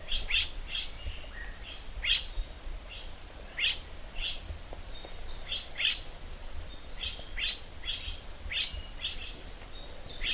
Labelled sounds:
Cachar Bulbul (Iole cacharensis)
- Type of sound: call